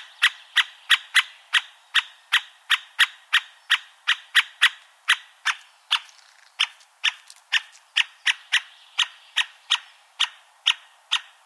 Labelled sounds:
Eurasian Three-toed Woodpecker (Picoides tridactylus)
- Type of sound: alarm call